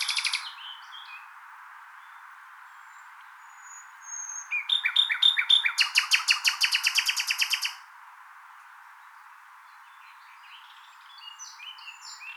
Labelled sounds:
Common Nightingale (Luscinia megarhynchos)
- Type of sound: song